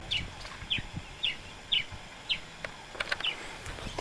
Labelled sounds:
Swahili Sparrow (Passer suahelicus)
- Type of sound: song
- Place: Ndutu, Tanzania
- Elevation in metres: 500
- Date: 2000-04-01 12:00